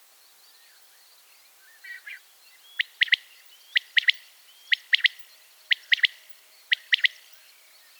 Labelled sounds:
Common Quail (Coturnix coturnix)
- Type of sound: call
- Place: Landkreis Vorpommern-Greifswald (near Buggenhagen), Mecklenburg-Vorpommern, Germany
- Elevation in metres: 10
- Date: 2021-07-03 21:45
- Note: bird sat in a meadow with some bushes, about 25m away; Tascam DR-100 MKiii + 40cm parabola; wav: 48 kHz, 24 bit; ~4min; mp3: 320 kBps; HP 1000 Hz 12 dB; 8s